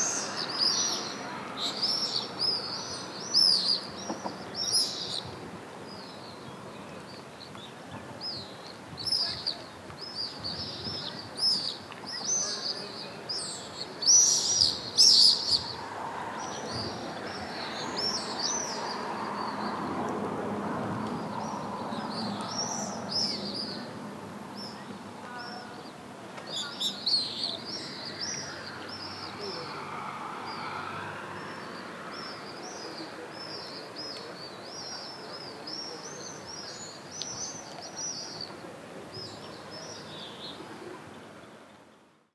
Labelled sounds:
Pallid Swift (Apus pallidus)
- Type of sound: flight call